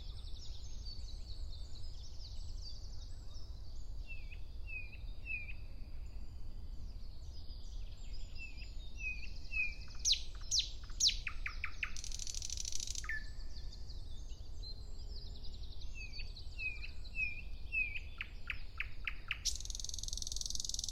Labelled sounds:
Thrush Nightingale (Luscinia luscinia)
- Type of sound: song